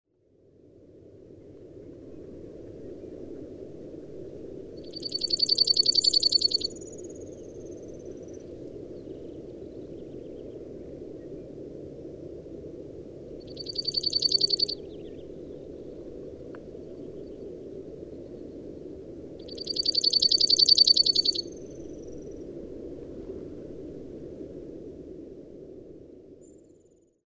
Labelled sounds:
Brewer's Sparrow (Spizella breweri)
- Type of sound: song
- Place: Deseret Land and Livestock Ranch, Rich County, Utah, United States
- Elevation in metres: 2100
- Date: 2013-06-01 08:00
- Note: Bird singing from top of a sagebrush. No other song type heard that day. Warm and calm day. Recording equipment: Telinga Pro 7 Dat mic, sound devices 702. Thanks to the Fenimores for taking me there!